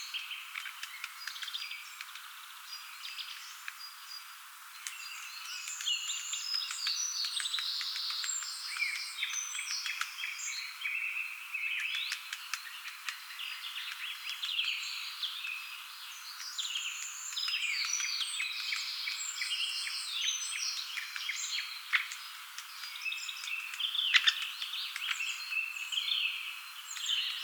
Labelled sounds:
Great Spotted Woodpecker (Dendrocopos major)